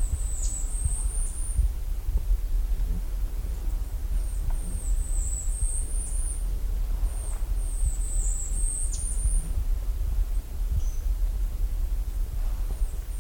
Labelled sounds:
Tanager Finch (Oreothraupis arremonops)
- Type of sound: song